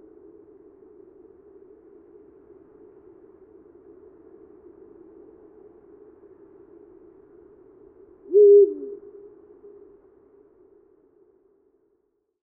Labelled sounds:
Eurasian Eagle-Owl (Bubo bubo)
- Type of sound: song